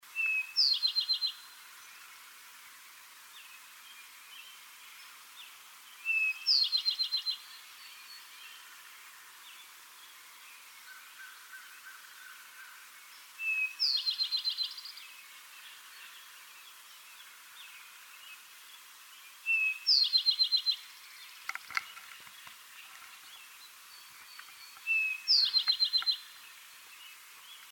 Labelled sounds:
Eastern Towhee (Pipilo erythrophthalmus)
- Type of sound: song
- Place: Bald Mountain Park, South RA, Oakland County, MI, United States
- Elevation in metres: 280
- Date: 2016-04-17 07:30